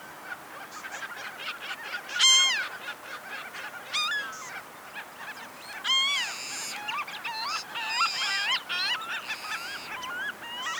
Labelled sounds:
Franklin's Gull (Leucophaeus pipixcan)
- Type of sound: call